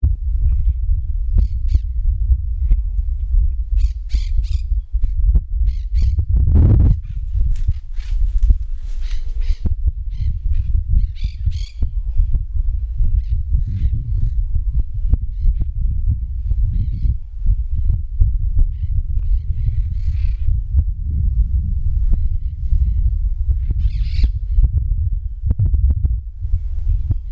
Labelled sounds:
Peach-fronted Parakeet (Eupsittula aurea)
- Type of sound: call
- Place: Iporá, State of Goiás, Brazil
- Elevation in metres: 600
- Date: 2013-07-27 07:33